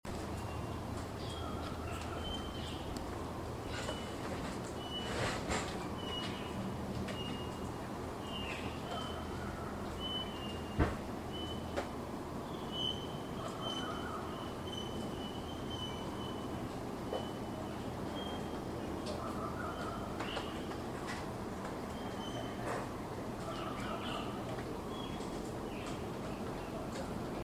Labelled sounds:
Australian King Parrot (Alisterus scapularis)
- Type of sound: call, flight call
- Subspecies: minor
- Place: Cassowary House, Kuranda, Queensland, Australia
- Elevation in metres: 360
- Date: 2014-04-29 16:00
- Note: Several birds calling at rest and in flight late afternoon, the ringing call is given when perched, the harsher chatter in flight